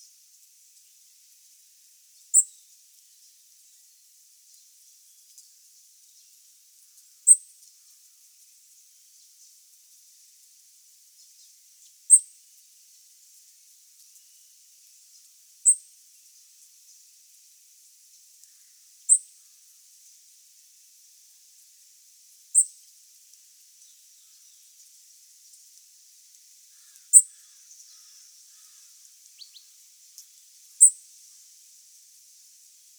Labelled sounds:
Pied Thrush (Geokichla wardii)
- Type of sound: call